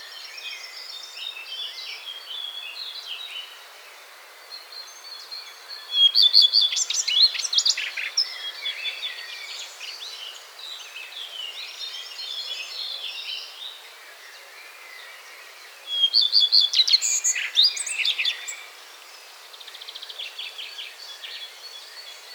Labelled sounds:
Common Redstart (Phoenicurus phoenicurus)
- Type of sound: song